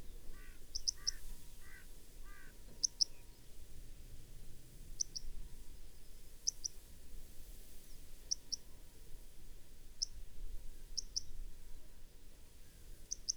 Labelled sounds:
Corn Bunting (Emberiza calandra)
- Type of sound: call